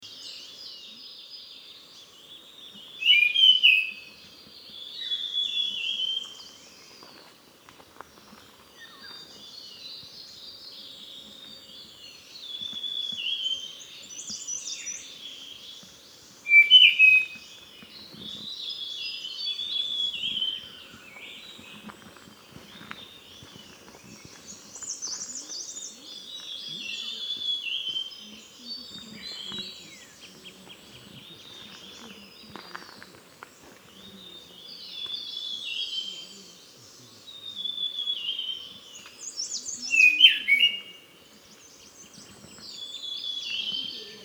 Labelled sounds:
Blue-fronted Robin (Cinclidium frontale)
- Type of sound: song
- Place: Bompu Camp, Eaglenest, Arunachal Pradesh, India
- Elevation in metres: 1900
- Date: 2019-04-24 06:30